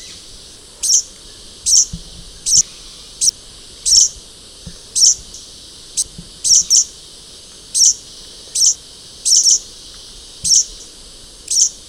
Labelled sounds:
Long-billed Hermit (Phaethornis longirostris)
- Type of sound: song